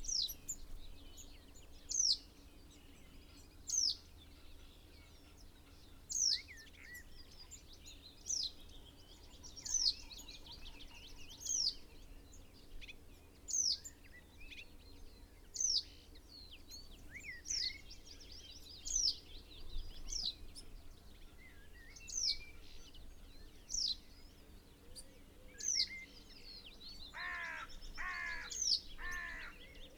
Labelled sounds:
Western Yellow Wagtail (Motacilla flava)